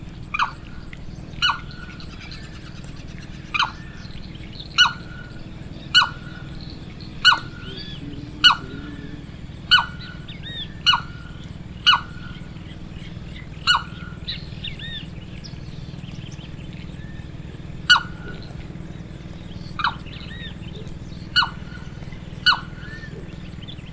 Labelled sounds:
Limpkin (Aramus guarauna)
- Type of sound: call
- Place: Nhamundá, Amazonas, Brazil
- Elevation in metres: 0
- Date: 2017-03-04 07:30